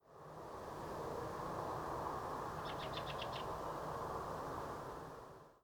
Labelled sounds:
Fieldfare (Turdus pilaris)
- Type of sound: nocturnal flight call
- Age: adult
- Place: Norwich, Norfolk, England, United Kingdom
- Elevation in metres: 10
- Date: 2022-03-14 22:00